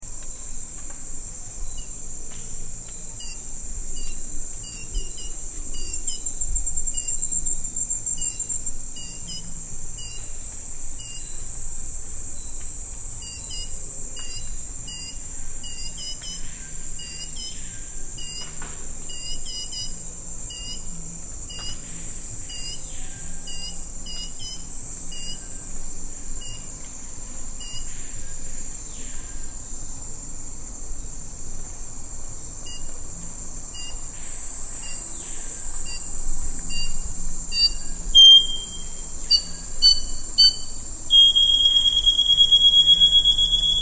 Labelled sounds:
Wing-banded Wren (Microcerculus bambla)
- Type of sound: call, song
- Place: Brazil Presidente Figueiredo, Amazonas, Brazil
- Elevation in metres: 50
- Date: 2010-07-24 17:15